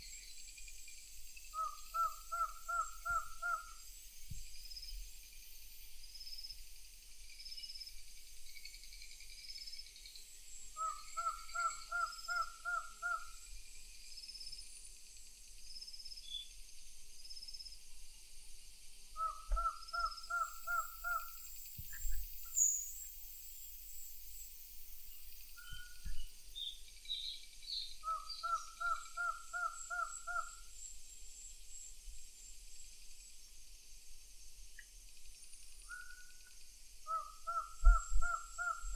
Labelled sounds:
White-shouldered Antshrike (Thamnophilus aethiops)
- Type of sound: song
- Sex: male
- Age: adult
- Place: Tarapacá, Amazonas Department. Campamento Doña Flor, Colombia
- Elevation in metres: 90
- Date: 2019-11-12 10:00